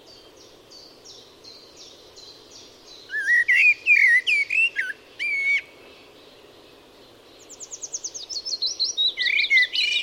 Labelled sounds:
Common Blackbird (Turdus merula)
- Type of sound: song